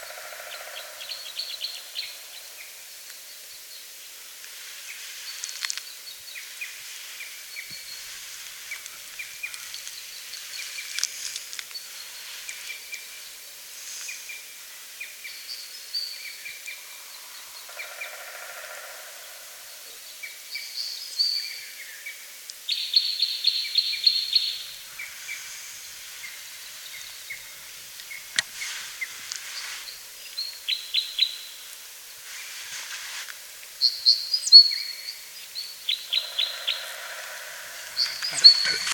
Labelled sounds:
Red Crossbill (Loxia curvirostra)